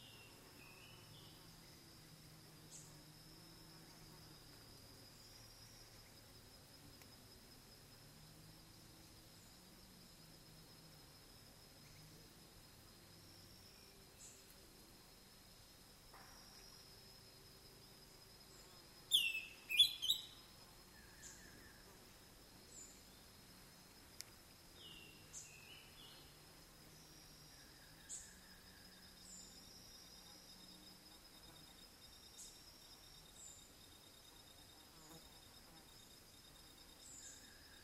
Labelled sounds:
Greenish Schiffornis (Schiffornis virescens)